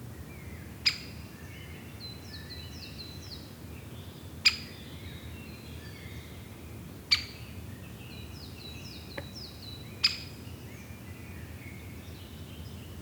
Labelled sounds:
Great Spotted Woodpecker (Dendrocopos major)
- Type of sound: call